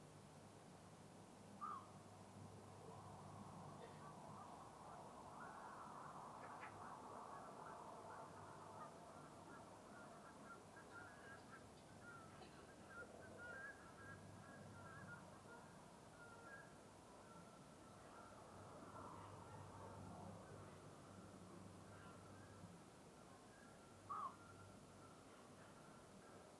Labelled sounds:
Eurasian Bittern (Botaurus stellaris)
- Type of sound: flight call
- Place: Thetford, Norfolk, United Kingdom
- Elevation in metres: 10
- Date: 2017-04-05 23:19
- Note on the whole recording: Sequence of five calls of a migrating bird. ID confirmed by Paul Morton (Sound Approach) and David White (RSPB Lakenheath)